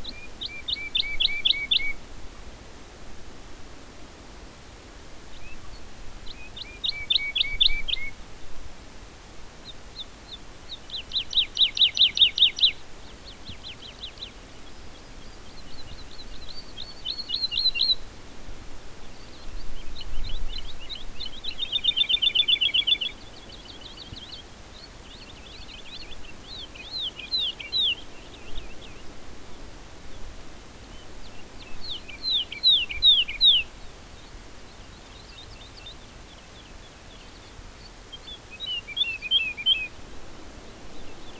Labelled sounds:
Woodlark (Lullula arborea)